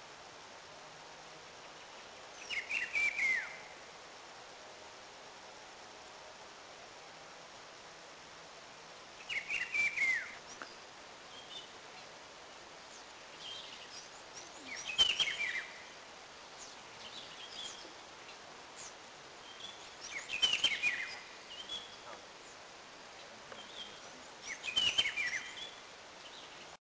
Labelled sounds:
Rufous-browed Peppershrike (Cyclarhis gujanensis)
- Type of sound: song